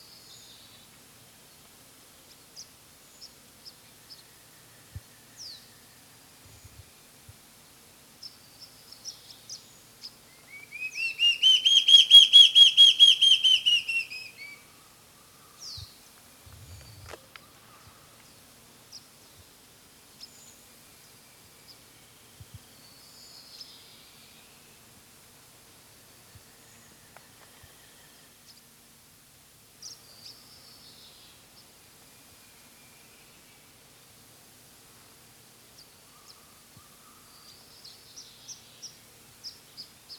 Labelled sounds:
Large-tailed Antshrike (Mackenziaena leachii)
- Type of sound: song